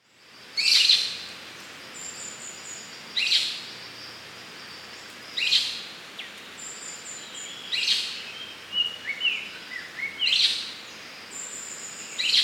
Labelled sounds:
White-bellied Cuckooshrike (Coracina papuensis)
- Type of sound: call
- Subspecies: artamoides
- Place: Koah, Queensland, Australia
- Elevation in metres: 420
- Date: 2013-11-05 08:30